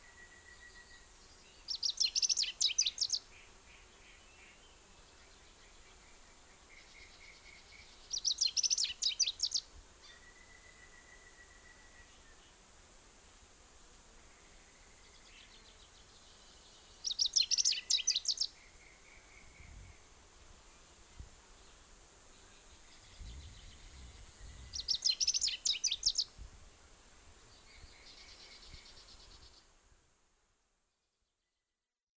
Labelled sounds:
Rufous-crowned Sparrow (Aimophila ruficeps)
- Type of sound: song